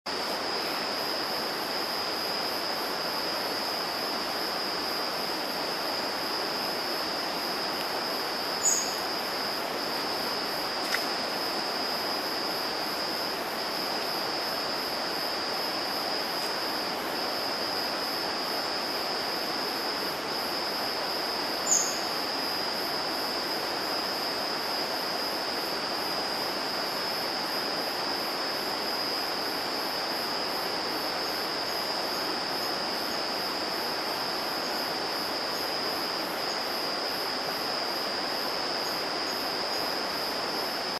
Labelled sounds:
Buff-throated Saltator (Saltator maximus)
- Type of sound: call
- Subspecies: maximus
- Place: Finca El Danubio, Morelia (Caquetá), Colombia
- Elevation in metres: 400
- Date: 2017-04-04 17:00